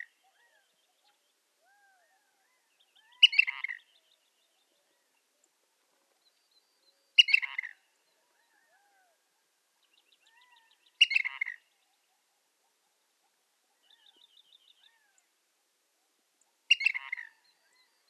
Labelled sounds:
Ash-throated Flycatcher (Myiarchus cinerascens)